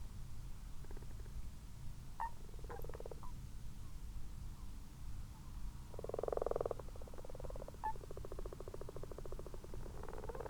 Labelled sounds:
Common Frog (Rana temporaria)
- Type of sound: advertisement call